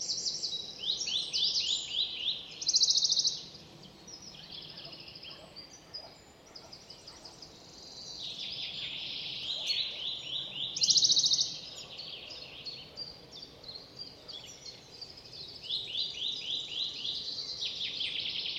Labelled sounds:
Eurasian Nuthatch (Sitta europaea)
- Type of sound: song
- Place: Quinçay, Vienne, Nouvelle-Aquitaine, France
- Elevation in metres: 130
- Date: 2018-04-21 08:30
- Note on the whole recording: Mixed forest / hardwood plot (oaks and beeches)